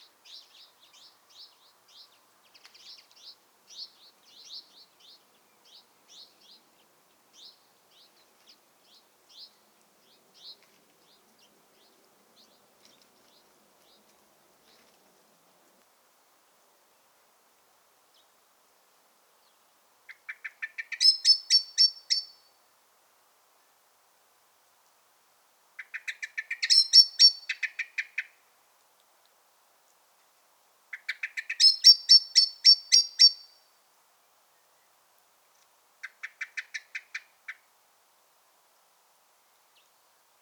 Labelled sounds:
Common Blackbird (Turdus merula)